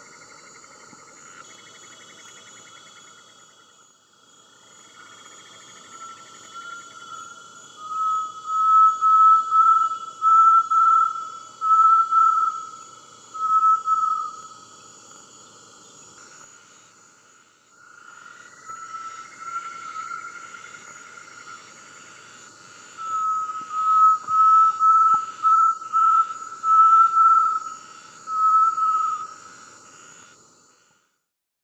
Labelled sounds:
Great Tinamou (Tinamus major)
- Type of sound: song